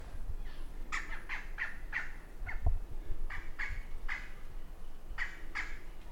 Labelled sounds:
Russet-backed Oropendola (Psarocolius angustifrons)
- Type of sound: call
- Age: adult
- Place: Cabañas San Isidro, Cosanga, Quijos, Napo, Ecuador
- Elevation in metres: 2100
- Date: 2022-07-15 11:00